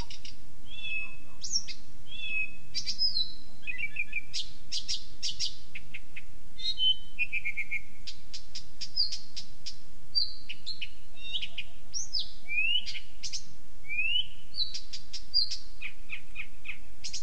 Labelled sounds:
Blyth's Reed Warbler (Acrocephalus dumetorum)
- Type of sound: song